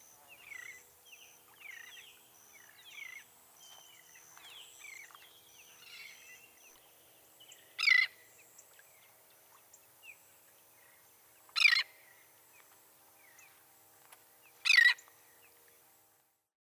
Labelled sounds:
Royal Tern (Thalasseus maximus)
- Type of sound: flight call